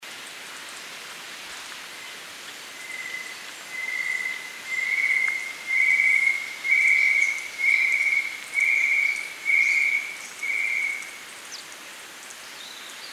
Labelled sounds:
Little Tinamou (Crypturellus soui)
- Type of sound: song
- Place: Reserva Natural da Vale do Rio Doce, ES, Brazil
- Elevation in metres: 40
- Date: 2001-01-15 17:45